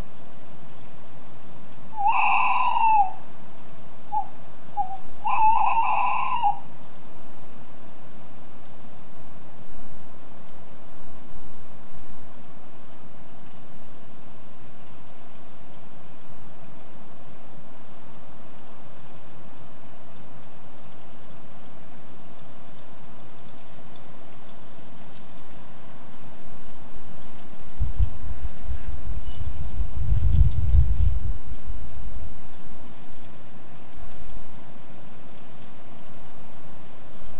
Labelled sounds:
Tawny Owl (Strix aluco)